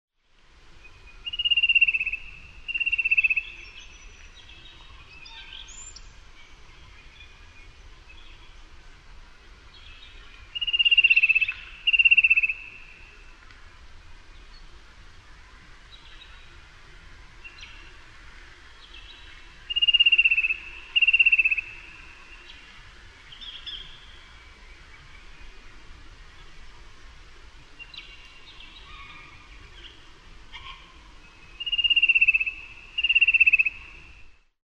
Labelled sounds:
Fan-tailed Cuckoo (Cacomantis flabelliformis)
- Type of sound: song
- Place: Dandenong Ranges National Park, Victoria, Australia
- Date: 2023-10-11 10:00